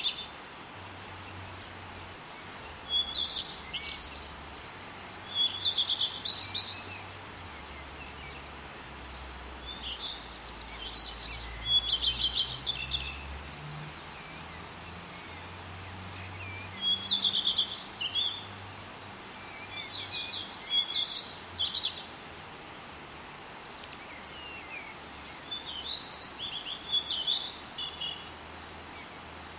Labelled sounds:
Common Redstart (Phoenicurus phoenicurus)
- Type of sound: duo of 2 males near in the same site